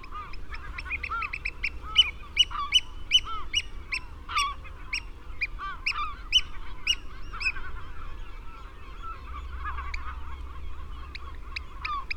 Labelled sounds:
Eurasian Oystercatcher (Haematopus ostralegus)